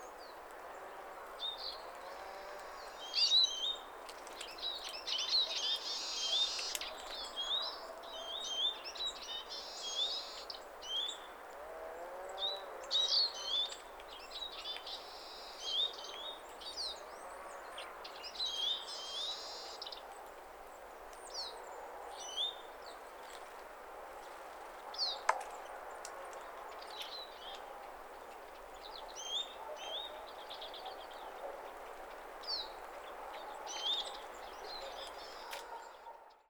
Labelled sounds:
Eurasian Siskin (Spinus spinus)